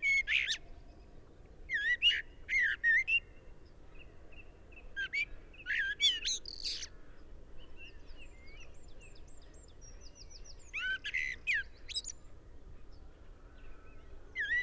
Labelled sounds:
Common Blackbird (Turdus merula)
- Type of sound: song